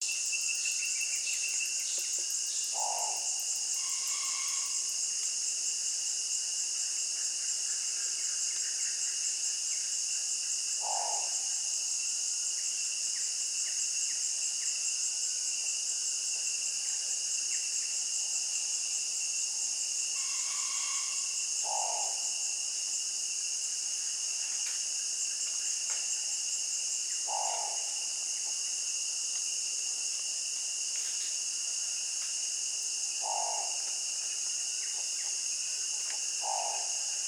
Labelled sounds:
Yellow-billed Turaco (Tauraco macrorhynchus)
- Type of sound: song
- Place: Abrafo Forest, Ghana
- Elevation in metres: 170
- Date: 2022-12-31 16:00